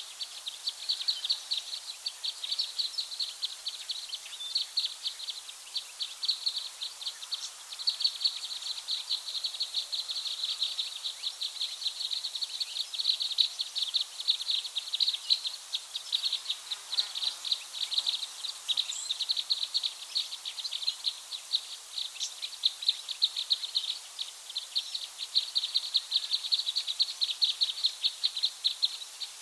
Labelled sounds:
Red Crossbill (Loxia curvirostra)